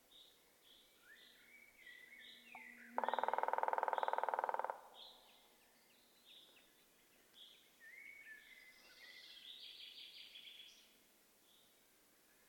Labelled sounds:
Grey-headed Woodpecker (Picus canus)
- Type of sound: drumming
- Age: adult
- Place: Poleski NP, Gmina Urszulin, Włodawa County, Lublin Voivodeship, Poland
- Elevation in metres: 170
- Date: 2024-04-17 14:30
- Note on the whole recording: 3 drums on the poplar trunk in the real time: 0:03, 0:31, 0:55